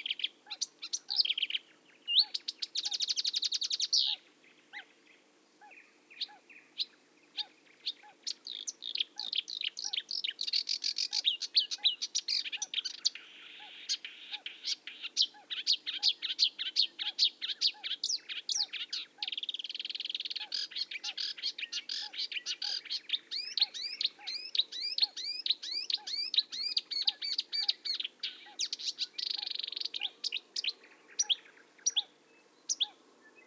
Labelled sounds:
Marsh Warbler (Acrocephalus palustris)
- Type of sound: song